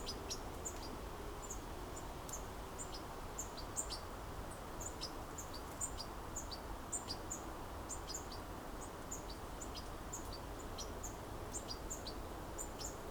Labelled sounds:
European Goldfinch (Carduelis carduelis)